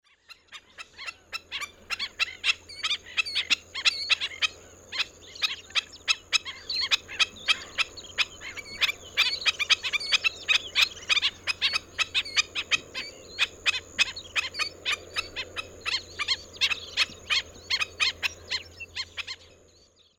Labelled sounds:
Black-necked Stilt (Himantopus mexicanus)
- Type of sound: call
- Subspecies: mexicanus
- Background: Killdeer (Charadrius vociferus)
- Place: Guayas: "Ecuasal", near Salinas, Santa Elena Peninsula, Ecuador
- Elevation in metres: 10